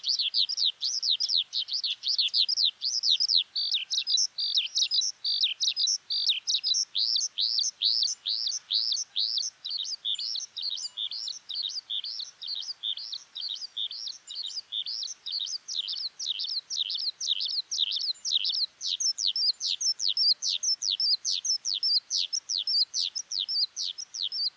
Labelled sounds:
Oriental Skylark (Alauda gulgula)
- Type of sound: song